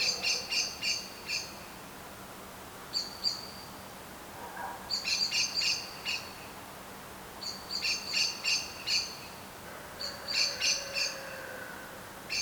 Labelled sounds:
Common Blackbird (Turdus merula)
- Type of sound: alarm call